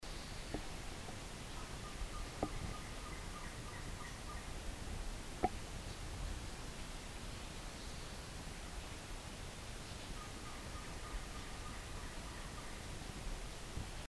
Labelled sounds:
Elegant Trogon (Trogon elegans)
- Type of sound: song
- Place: South Fork, Portal, Arizona, United States
- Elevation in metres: 1600
- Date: 2016-08-17 06:00